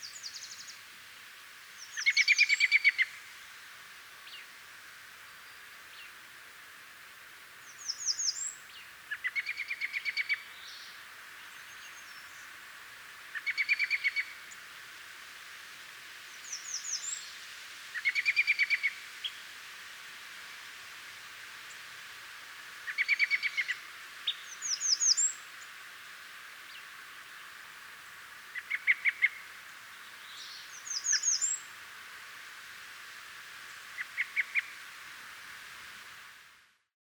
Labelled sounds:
American Robin (Turdus migratorius)
- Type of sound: call